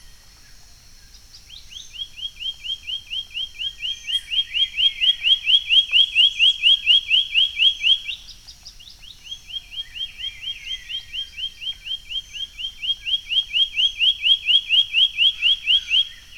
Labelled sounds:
Grey-chested Greenlet (Hylophilus semicinereus)
- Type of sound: song
- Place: Carajás, Salobo area, Pará, Brazil
- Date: 2005-01-12 08:00
- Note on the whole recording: ID certainty 100%. (Archiv. tape 352 side B track 8 seq. A)